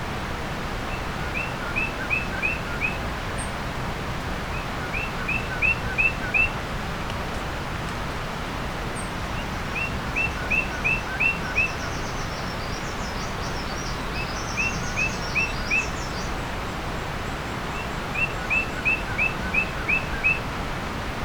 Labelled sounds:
Fulvous Wren (Cinnycerthia fulva)
- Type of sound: song